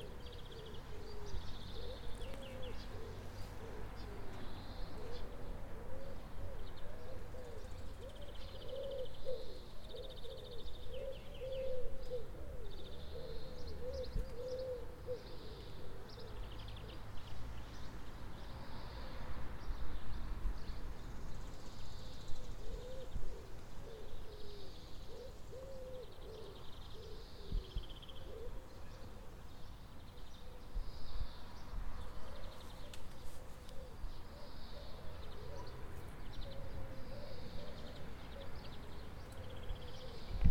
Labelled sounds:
European Greenfinch (Chloris chloris)
- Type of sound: song